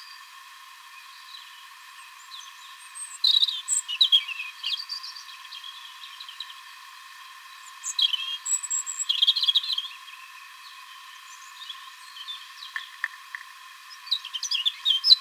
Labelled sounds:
European Robin (Erithacus rubecula)
- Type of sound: song